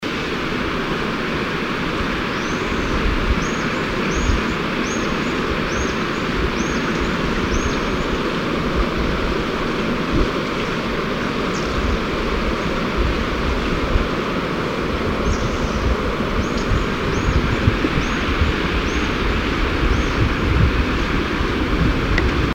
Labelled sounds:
Slaty-backed Chat-Tyrant (Ochthoeca cinnamomeiventris)
- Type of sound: call
- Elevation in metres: 2035
- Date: 1991-08-23 05:58